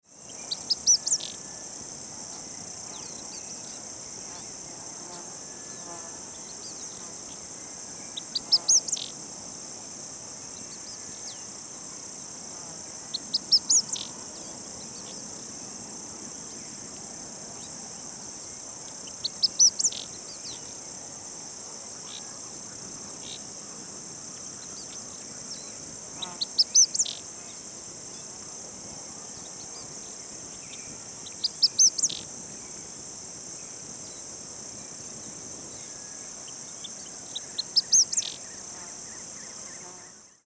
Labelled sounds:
Bearded Tachuri (Polystictus pectoralis)
- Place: Iracoubo, savane Trou Poissons, French Guiana
- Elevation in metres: 5
- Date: 2011-03-23
- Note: a very rare and endangered passerine in French Guiana